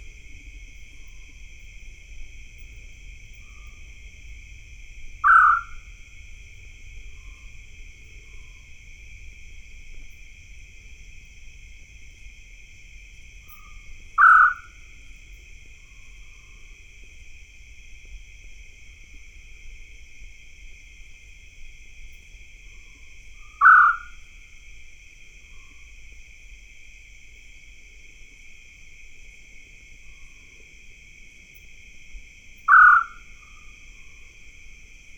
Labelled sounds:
Arabian Scops Owl (Otus pamelae)
- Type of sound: song